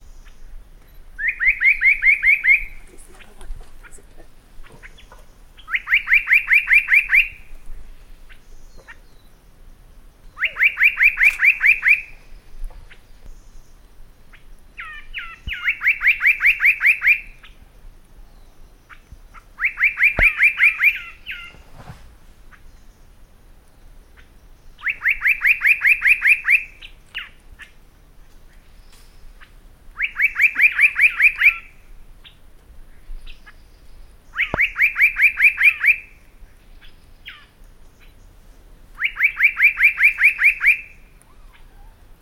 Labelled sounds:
Spot-breasted Parrotbill (Paradoxornis guttaticollis)
- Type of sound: call
- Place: Doi Lang, Chiang Mai, Thailand
- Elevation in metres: 1500
- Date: 2014-12-31 09:00